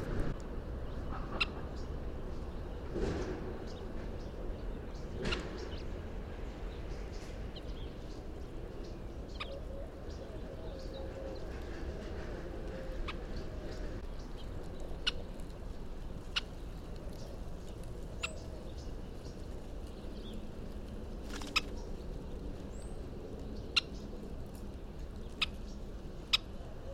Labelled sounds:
Western Kingbird (Tyrannus verticalis)
- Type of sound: call